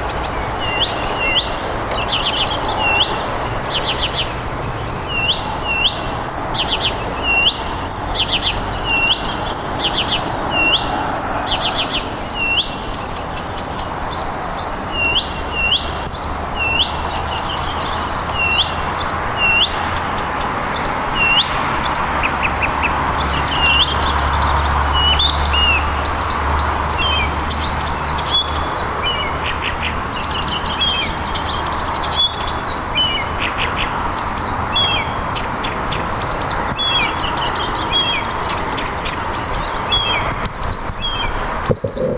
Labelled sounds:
Blyth's Reed Warbler (Acrocephalus dumetorum)
- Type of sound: song